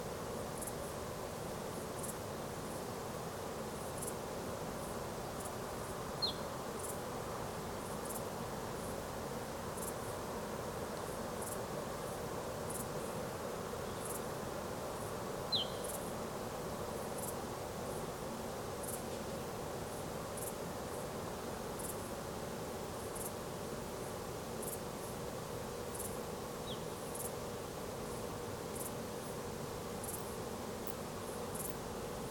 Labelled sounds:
Ortolan Bunting (Emberiza hortulana)
- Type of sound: nocturnal flight call
- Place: Rochefort, Namur, Wallonie, Belgium
- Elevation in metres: 240
- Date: 2023-08-23 03:42